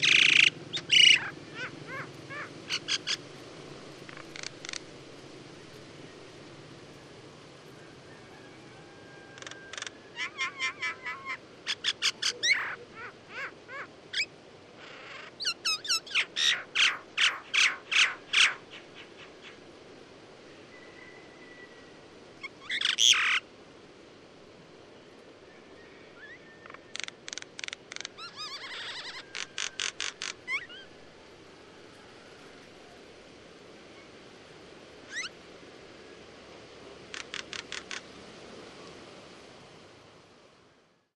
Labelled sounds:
Common Myna (Acridotheres tristis)
- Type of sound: call